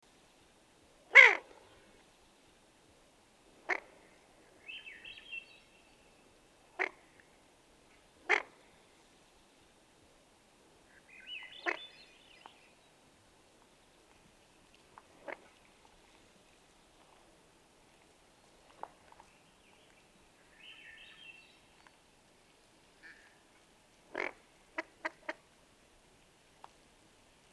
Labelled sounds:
Barrow's Goldeneye (Bucephala islandica)
- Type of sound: call
- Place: Edgerton Highway in Wrangell-St. Elias National Park, Valdez-Cordova Borough, Alaska, United States
- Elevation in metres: 360
- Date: 2013-06-19 21:00
- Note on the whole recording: natural vocalization; calls from the same female as in XC143932, though with a wider variety of calls in this cut